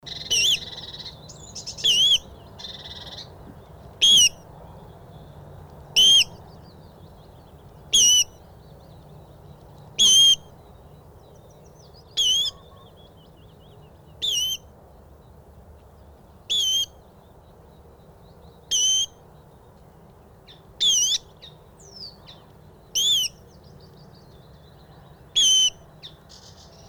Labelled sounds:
Water Rail (Rallus aquaticus)
- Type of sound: alarm call, call
- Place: Houghton Regis, Central Bedfordshire, England, United Kingdom
- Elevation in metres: 120
- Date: 2000-05-02
- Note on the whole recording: Water rail ... not filtered ... parabolic ... background noise ... recorded in what was once an area of reed bed and marshland ... recorded early morning ... cassette to open reel to sdhc card